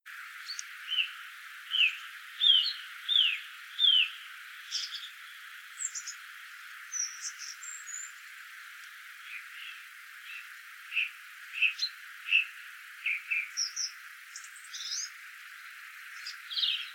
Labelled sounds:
Song Thrush (Turdus philomelos)
- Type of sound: song
- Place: Amsterdam, Amsterdam, Noord-Holland, Netherlands
- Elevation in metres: 0
- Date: 2014-01-24 13:00